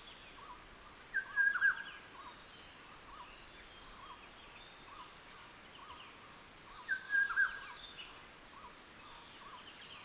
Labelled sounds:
Maroon Oriole (Oriolus traillii)